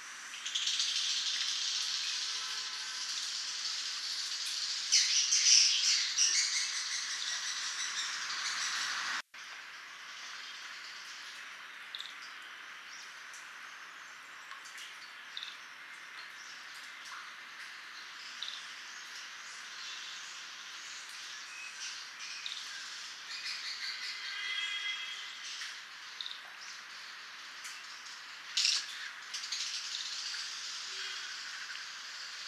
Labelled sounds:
Indian Swiftlet (Aerodramus unicolor)
- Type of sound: call